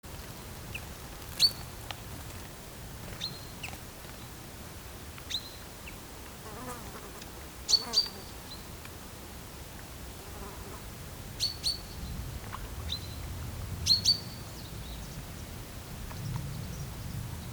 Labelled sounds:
Common Chaffinch (Fringilla coelebs)
- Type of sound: call
- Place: Yurinskiy Rayon, Mari El Republic, Russian Federation
- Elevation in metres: 70
- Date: 2019-08-21 09:30